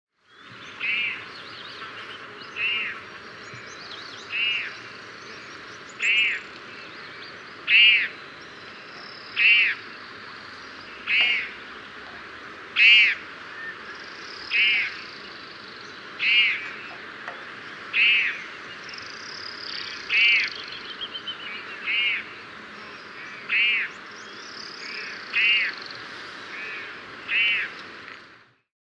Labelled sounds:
Suiriri Flycatcher (Suiriri suiriri)
- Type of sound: call
- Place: San Jose de las Salinas, Córdoba, Argentina
- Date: 2013-10-11 06:30